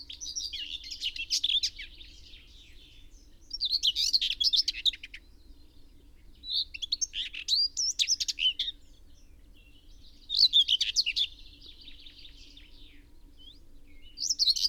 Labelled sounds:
Common Whitethroat (Curruca communis)
- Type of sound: song